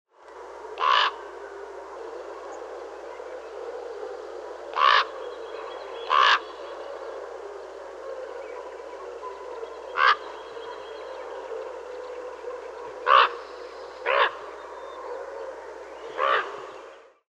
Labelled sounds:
Northern Raven (Corvus corax)
- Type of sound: call
- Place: Healy, Denali, Alaska, United States
- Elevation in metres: 420
- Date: 2016-06-07 07:00